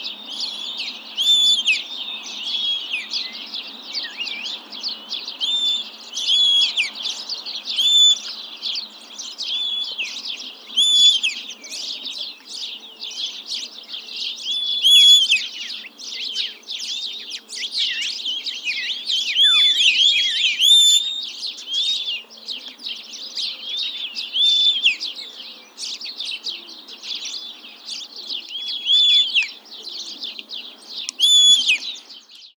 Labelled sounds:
Tristram's Starling (Onychognathus tristramii)